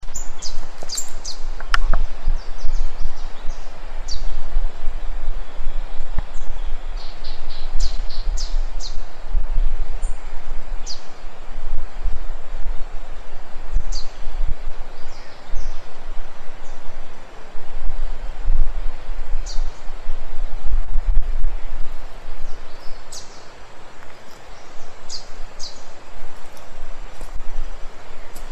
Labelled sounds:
Chestnut-capped Warbler (Basileuterus delattrii)
- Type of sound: call
- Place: Quebrada la Honda, zona 1, Ibagué, Tolima, Colombia
- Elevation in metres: 850
- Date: 2017-07-21 08:13